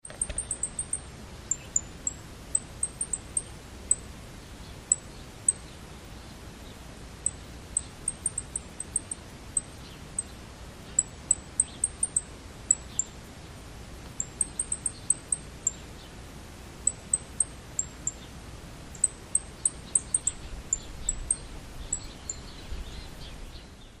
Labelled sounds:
Saffron Finch (Sicalis flaveola)
- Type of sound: call
- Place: Banhado do Maçarico region, Rio Grande, Rio Grande do Sul, Brazil
- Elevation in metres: 8
- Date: 2011-06-18 9:00
- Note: In eucalyptus grove in grassland-wetland mosaic